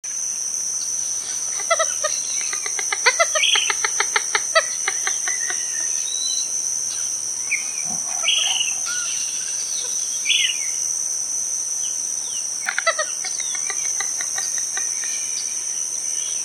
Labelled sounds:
Purple Gallinule (Porphyrio martinica)
- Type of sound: song
- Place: Santa Rita do Novo Destino, Goiás, Chácara Jayrson, Brazil
- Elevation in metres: 500
- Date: 2018-11-16 6:54